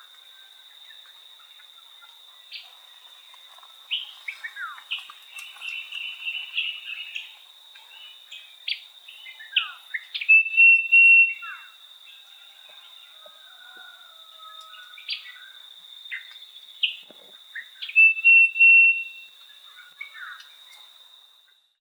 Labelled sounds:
Scaly-breasted Illadopsis (Illadopsis albipectus)